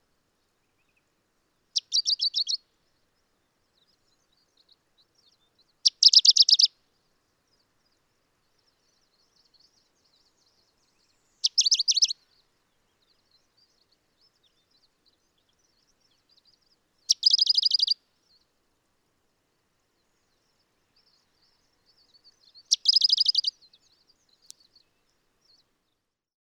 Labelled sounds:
Tickell's Leaf Warbler (Phylloscopus affinis)
- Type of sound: song